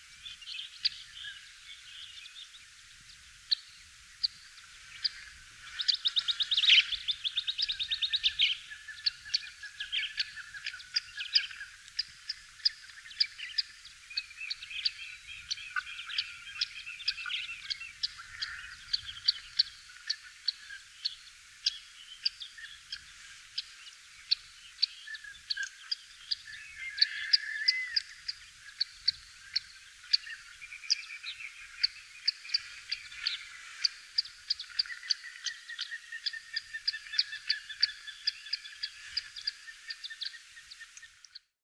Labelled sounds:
Dark-winged Miner (Geositta saxicolina)
- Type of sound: call